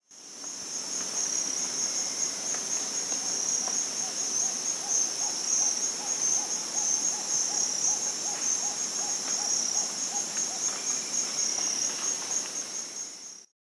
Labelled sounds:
Black-tailed Trogon (Trogon melanurus)
- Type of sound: song
- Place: Porto Alegre camp -- Biological Dynamics of Forest Fragments Project, Brazil
- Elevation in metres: 120
- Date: 2018-07-17 08:56